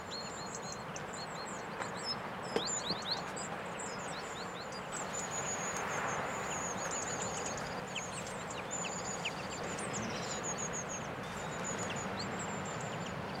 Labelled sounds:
Long-tailed Tit (Aegithalos caudatus)
- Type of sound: call
- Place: Carolles, Manche, Normandie, France
- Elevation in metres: 40
- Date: 2021-11-11 09:00